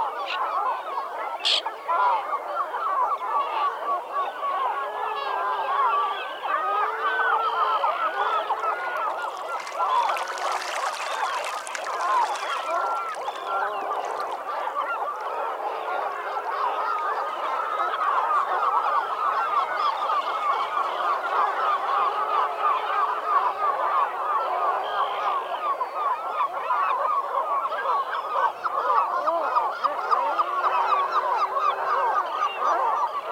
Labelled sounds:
Vega Gull (Larus vegae)
- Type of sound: call